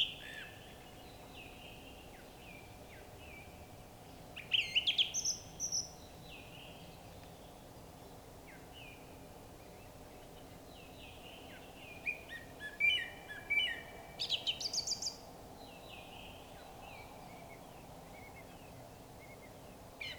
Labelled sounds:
Song Thrush (Turdus philomelos)
- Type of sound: song